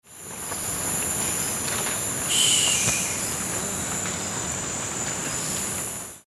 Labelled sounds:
Lita Woodpecker (Piculus litae)
- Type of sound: call
- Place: Esmeraldas: right bank Rio Santiago, above Estero Pote 7 km E Playa de Oro, Ecuador
- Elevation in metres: 150
- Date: 1999-10-18 8:40